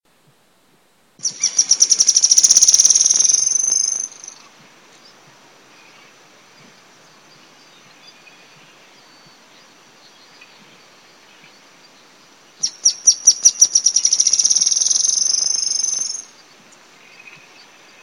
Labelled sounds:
Straight-billed Reedhaunter (Limnoctites rectirostris)
- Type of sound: ?, song
- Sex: male
- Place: Uruguay Laguna del Diario, Maldonado, Uruguay
- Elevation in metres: 5
- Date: 2012-03-02